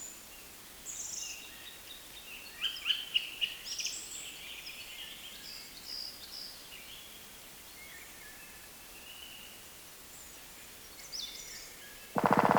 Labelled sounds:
Eurasian Three-toed Woodpecker (Picoides tridactylus)
- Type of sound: drumming